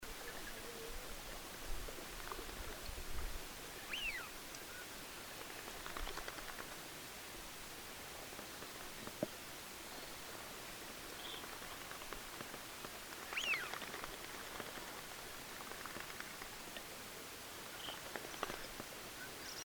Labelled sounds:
Eurasian Wigeon (Mareca penelope)
- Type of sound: call
- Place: saldi pond amreli gujarat india, India
- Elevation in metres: 200
- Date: 2011-11-07